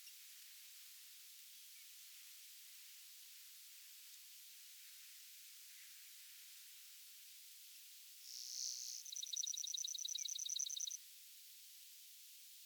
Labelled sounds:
Brewer's Sparrow (Spizella breweri)
- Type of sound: song